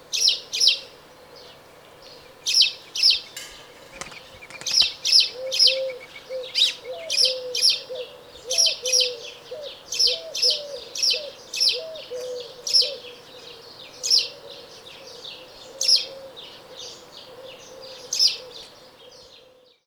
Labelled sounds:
Spanish Sparrow (Passer hispaniolensis)
- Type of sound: song